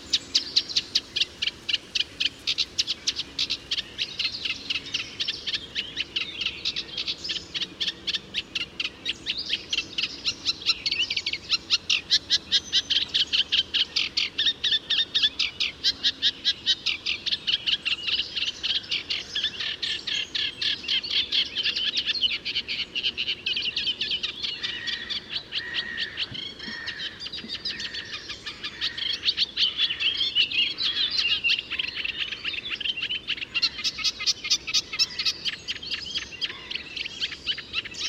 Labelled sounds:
Eurasian Reed Warbler (Acrocephalus scirpaceus)
- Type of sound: song